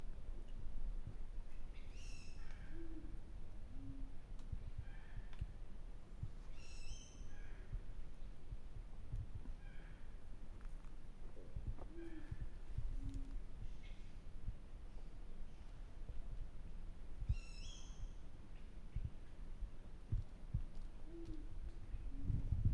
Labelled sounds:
Black-hooded Coucal (Centropus steerii)
- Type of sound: song
- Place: Siburan Penal Colony, Mindoro Occidenal, Philippines
- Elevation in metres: 140
- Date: 2017-12-25 08:45
- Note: Calling softly from thick tangles after playback